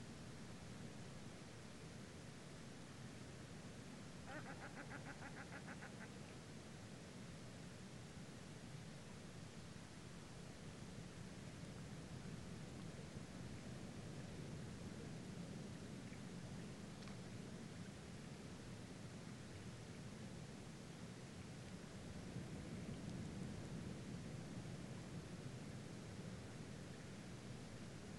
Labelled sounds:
Common Shelduck (Tadorna tadorna)
- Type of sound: nocturnal flight call
- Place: Derrynafinnia, County Cork, Ireland
- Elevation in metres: 0
- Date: 2022-05-02 02:00